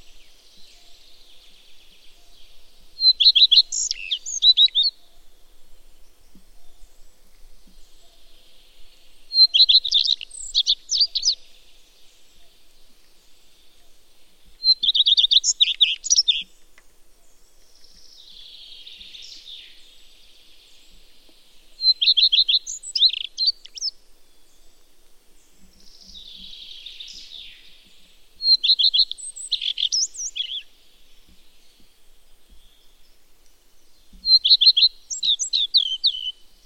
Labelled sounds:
Common Redstart (Phoenicurus phoenicurus)
- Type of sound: song